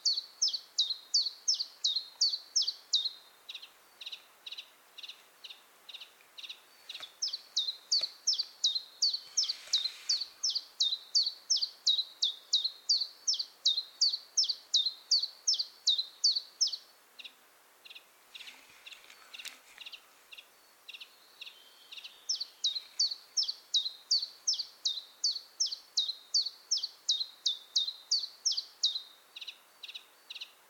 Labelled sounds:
Common Chiffchaff (Phylloscopus collybita)
- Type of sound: song